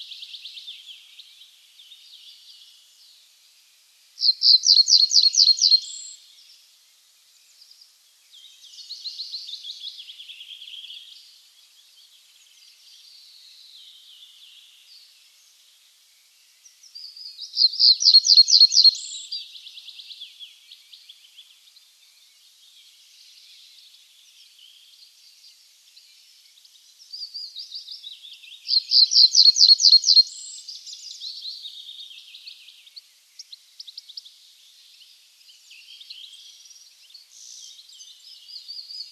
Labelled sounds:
Common Reed Bunting (Emberiza schoeniclus)
- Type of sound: song